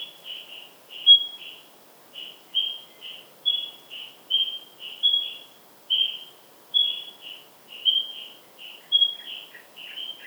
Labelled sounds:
Olive Sunbird (Cyanomitra olivacea)
- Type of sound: song